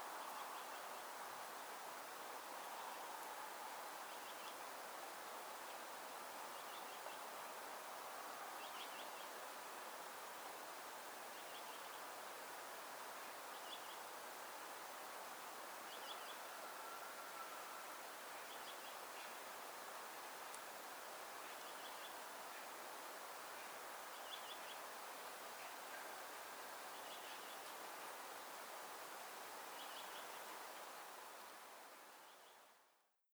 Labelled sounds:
American Robin (Turdus migratorius)
- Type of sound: call